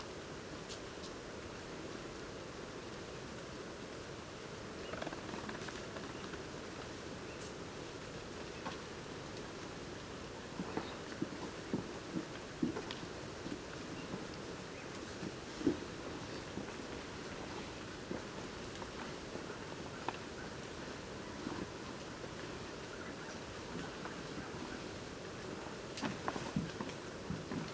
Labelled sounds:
Tawny Owl (Strix aluco)
- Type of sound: call